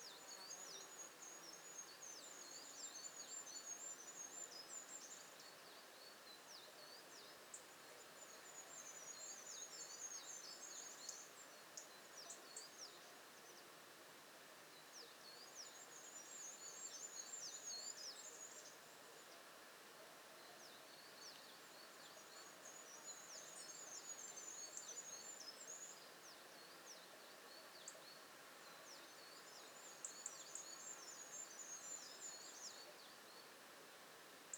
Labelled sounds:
European Robin (Erithacus rubecula)
- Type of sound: call